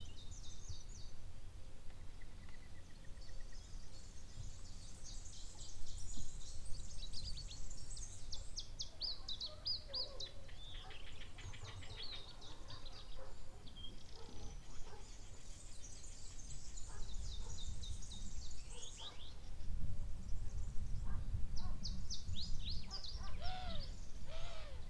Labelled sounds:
Iberian Chiffchaff (Phylloscopus ibericus)
- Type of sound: song
- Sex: male
- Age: adult
- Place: Várzea de Rio de Moinhos, Portugal
- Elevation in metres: 10
- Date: 2024-02-20 11:50